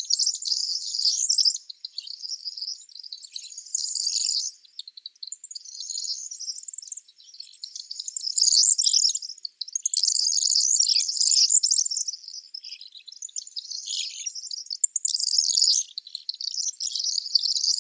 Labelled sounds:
Corn Bunting (Emberiza calandra)